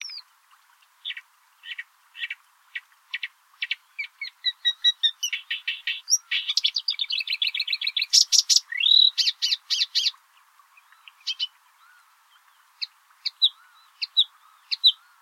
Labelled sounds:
Marsh Warbler (Acrocephalus palustris)
- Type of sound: song
- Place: Bloemendaal, Bloemendaal, North Holland, Netherlands
- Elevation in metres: 10
- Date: 2013-07-12 02:00